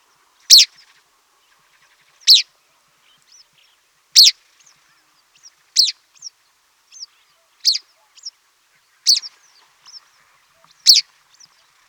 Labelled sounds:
Richard's Pipit (Anthus richardi)
- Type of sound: call, flight call
- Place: Durgun, Khovd, Mongolia
- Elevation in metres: 1200
- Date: 2022-09-03 09:00